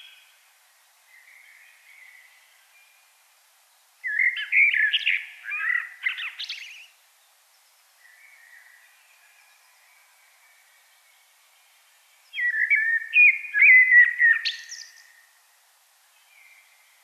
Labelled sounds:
Common Blackbird (Turdus merula)
- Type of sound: song